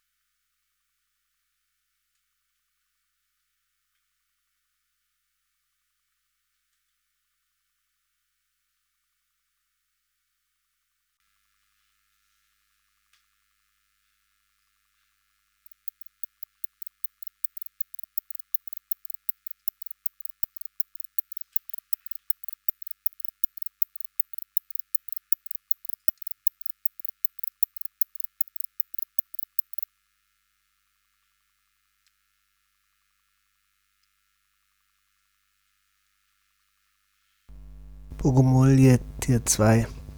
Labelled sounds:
Hvar Saw Bush-cricket (Barbitistes kaltenbachi)
- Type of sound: ? calling song
- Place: Dalmatien, Island of Hvar, Bogomolje (Likova Glava) (16° 59' E, 43° 9' N), coll. M. & K.-G. Heller, location:, Croatia
- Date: 2006-06-04